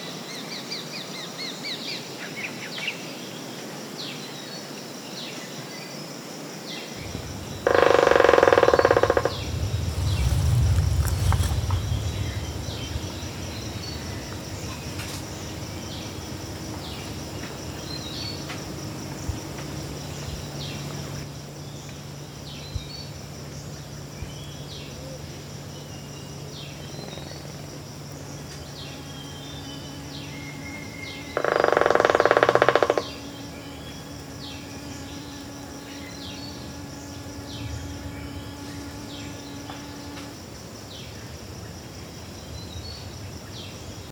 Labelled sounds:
Pale-headed Woodpecker (Gecinulus grantia)
- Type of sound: drumming
- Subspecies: grantia
- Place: Mishmi, nr Chidu (km10-12), Arunachal Pradesh, India
- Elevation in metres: 650
- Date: 2013-04-12 15:07